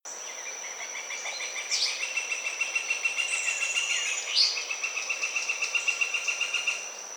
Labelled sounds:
Northern Flicker (Colaptes auratus)
- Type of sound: call
- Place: Hendrix Habitat - Fairview, Williamson County, Tennessee, United States
- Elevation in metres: 260
- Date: 2019-05-27 18:45
- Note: Recorded on iPhone 10XS Max with BirdGenie